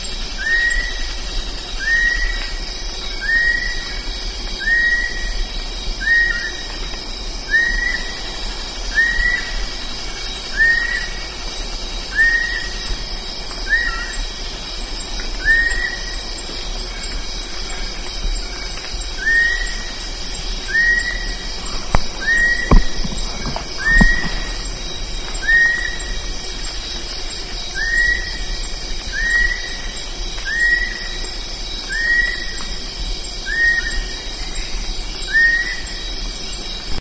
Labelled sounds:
Rufous-collared Kingfisher (Actenoides concretus)
- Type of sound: dawn song